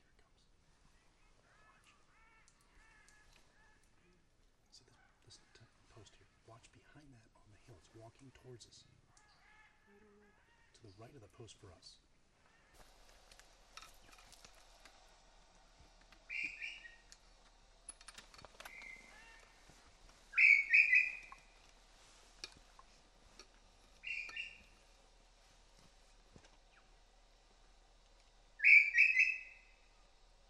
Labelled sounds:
Brown Tinamou (Crypturellus obsoletus)
- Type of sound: song